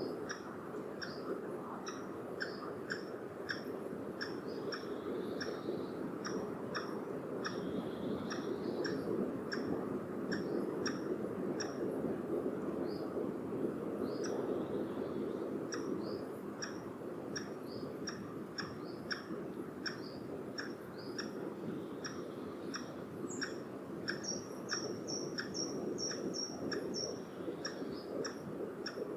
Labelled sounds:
Grey-headed Woodpecker (Picus canus)